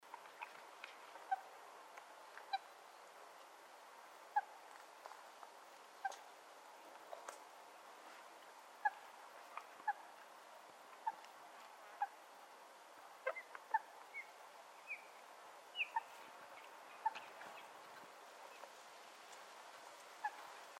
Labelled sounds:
American Coot (Fulica americana)
- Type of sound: call
- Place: San José del Cabo, Los Cabos, Baja California Sur, Mexico
- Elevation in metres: 20
- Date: 2019-02-22 10:03